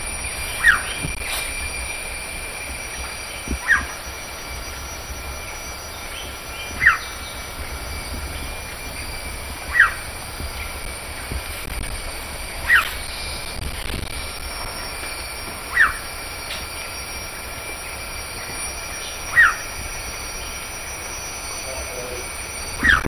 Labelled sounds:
Black-bellied Malkoha (Phaenicophaeus diardi)
- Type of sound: call
- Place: Taman Negara, Pahang, Malaysia
- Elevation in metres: 100
- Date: 2014-07-31 07:30